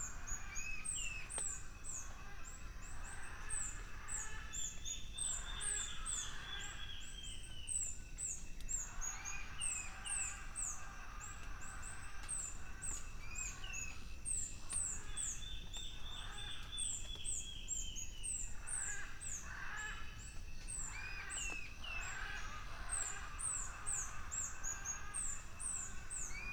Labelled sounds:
Reddish Hermit (Phaethornis ruber)
- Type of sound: song